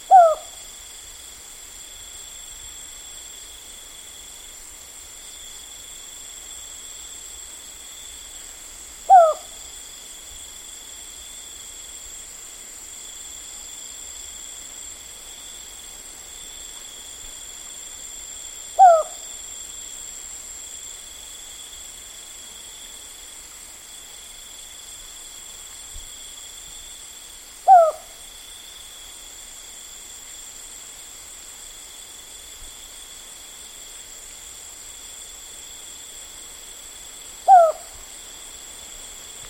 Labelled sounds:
Collared Scops Owl (Otus lettia)
- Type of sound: call